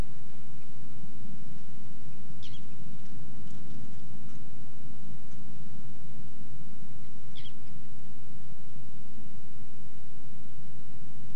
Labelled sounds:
Roseate Tern (Sterna dougallii)
- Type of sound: nocturnal flight call
- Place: Carne, Wexford, County Wexford, Ireland
- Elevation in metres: 0
- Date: 2022-09-08 00:00